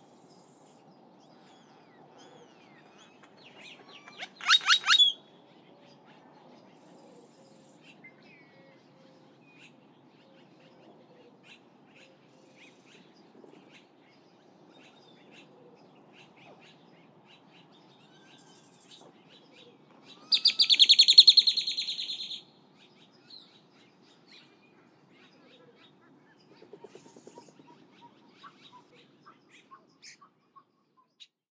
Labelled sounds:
Great-tailed Grackle (Quiscalus mexicanus)
- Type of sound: song